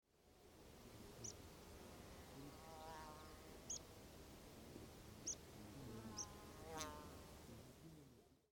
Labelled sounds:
Water Pipit (Anthus spinoletta)
- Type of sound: call
- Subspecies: blakistoni
- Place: Mankhan, Khovd, Mongolia
- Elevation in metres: 1300
- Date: 2022-09-03 08:30